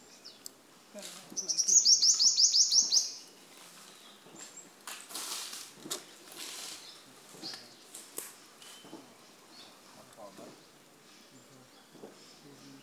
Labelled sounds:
Purple Sunbird (Cinnyris asiaticus)
- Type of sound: song
- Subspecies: asiaticus
- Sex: male
- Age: adult
- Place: Tansa Wildlife Sanctuary, Belwad, Thane, Maharashtra, India
- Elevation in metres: 140
- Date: 2023-01-27 16:30